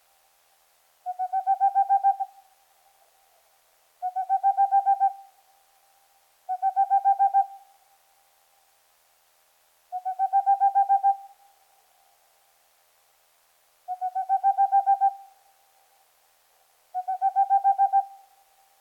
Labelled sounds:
Boreal Owl (Aegolius funereus)
- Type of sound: song